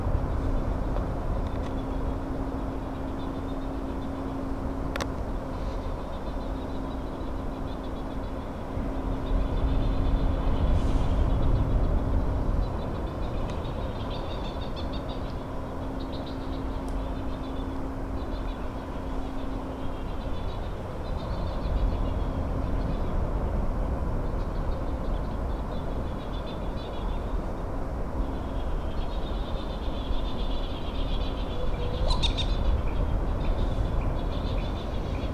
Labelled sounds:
Mottled Petrel (Pterodroma inexpectata)
- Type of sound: call, song
- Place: Stewart Island, Southland District, Southland, New Zealand
- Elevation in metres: 20
- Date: 2015-11-27 00:00